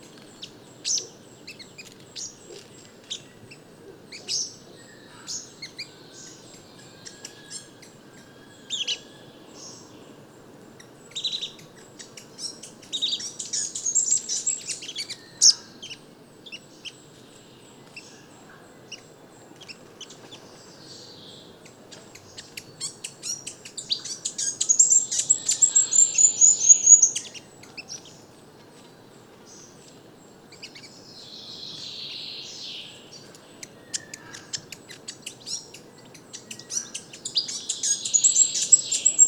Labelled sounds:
New Zealand Fantail (Rhipidura fuliginosa)
- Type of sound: song